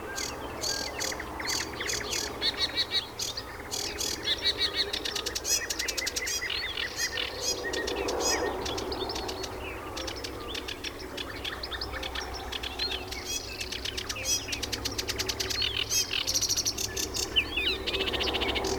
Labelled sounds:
Sedge Warbler (Acrocephalus schoenobaenus)
- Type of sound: song